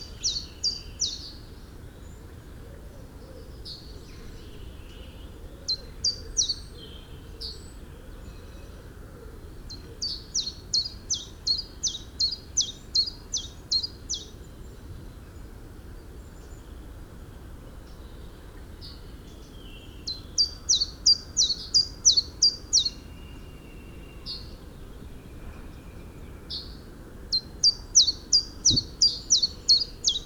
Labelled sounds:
Common Chiffchaff (Phylloscopus collybita)
- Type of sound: song
- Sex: male
- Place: Ryedale District (near West Heslerton), North Yorkshire, England, United Kingdom
- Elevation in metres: 160
- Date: 2012-04-09 07:40